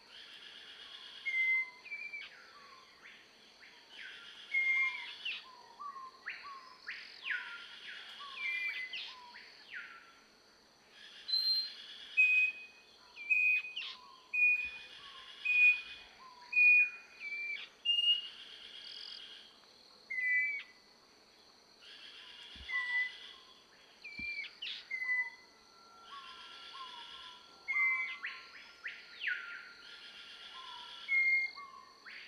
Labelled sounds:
Southern Nightingale-Wren (Microcerculus marginatus)
- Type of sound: song